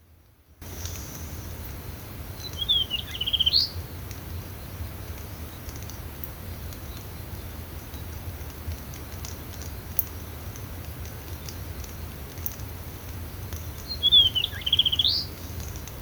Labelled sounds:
Jerdon's Bush Chat (Saxicola jerdoni)
- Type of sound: call, song
- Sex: male
- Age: adult
- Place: Na Ngoi, Kỳ Sơn District, Nghe An, Vietnam
- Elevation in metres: 1200
- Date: 2022-09-17 12:14